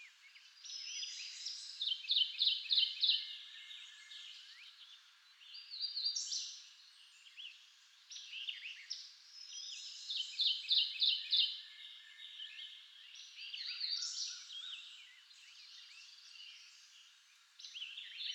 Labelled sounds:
Kentucky Warbler (Geothlypis formosa)
- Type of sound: song